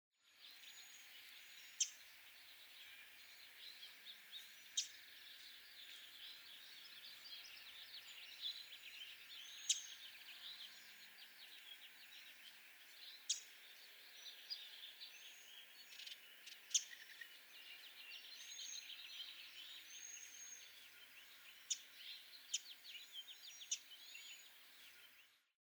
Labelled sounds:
Wilson's Warbler (Cardellina pusilla)
- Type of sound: call
- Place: Hilltop Park, Chula Vista, San Diego County, California, United States
- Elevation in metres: 40
- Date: 2013-04-04 07:14
- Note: migrant in city park